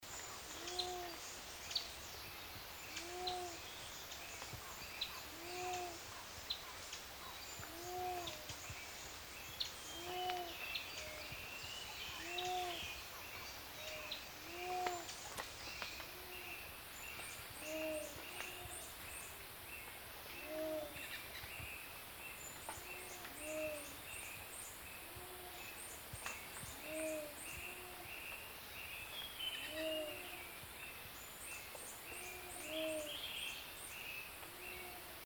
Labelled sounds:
Grey-headed Dove (Leptotila plumbeiceps)
- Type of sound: song
- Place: Rio Bravo Research Area, Orange Walk Dist., Belize
- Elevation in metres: 100
- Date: 1994-03-05
- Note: Countersinging individuals